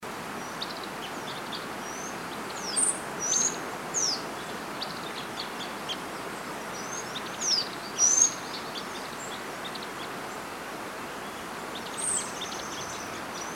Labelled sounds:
Black-capped Hemispingus (Kleinothraupis atropileus)
- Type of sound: song
- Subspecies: atropileus
- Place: Antioquia: Páramo de Frontino, Colombia
- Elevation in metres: 3150
- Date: 2004-08-13 06:00